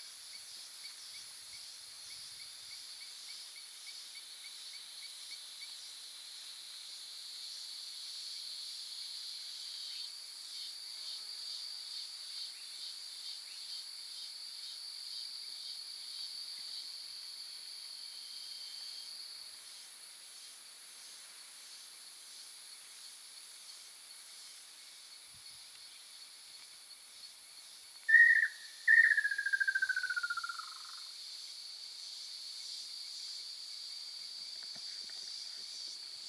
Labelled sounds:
Small-billed Tinamou (Crypturellus parvirostris)
- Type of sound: subsong